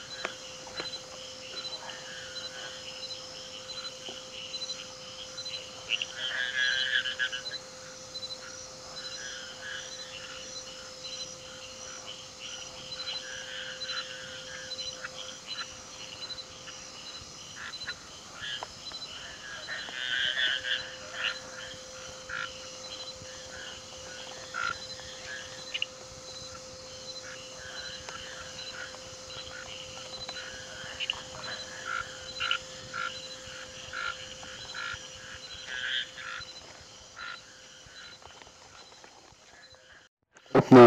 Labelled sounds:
Dendropsophus marmoratus